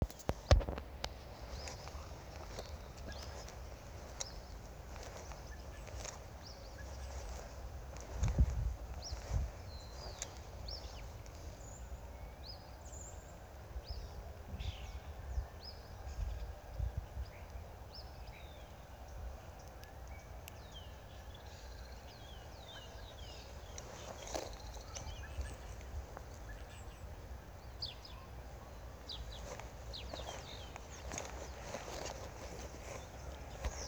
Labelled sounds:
Common Chiffchaff (Phylloscopus collybita)
- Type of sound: call
- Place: Forêt Ben Ahmed (near Ben Ahmed), Settat Province, Casablanca-Settat, Morocco
- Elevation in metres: 650
- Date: 2023-11-03 10:00